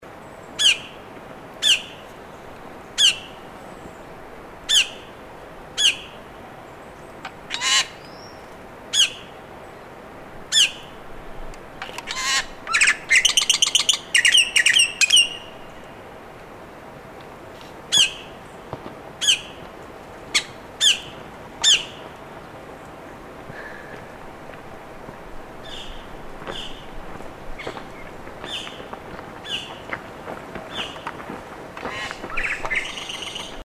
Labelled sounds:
Colombian Mountain Grackle (Macroagelaius subalaris)
- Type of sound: song
- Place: Soata (Reserva de Aves para Amazilia castaneiventris y Macroagelaius), Colombia
- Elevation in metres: 2450
- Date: 2012-07-03 06:09